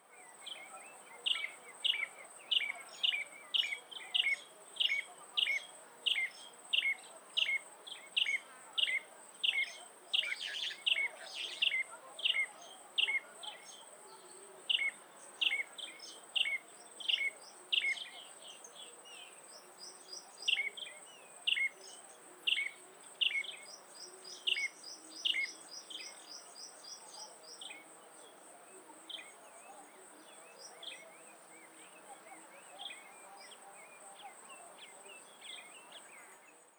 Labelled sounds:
Singing Cisticola (Cisticola cantans)
- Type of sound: song
- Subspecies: swanzii
- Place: Station de recherche de SOTUBA, Bamako, Mali
- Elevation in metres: 320
- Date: 2019-06-16 18:00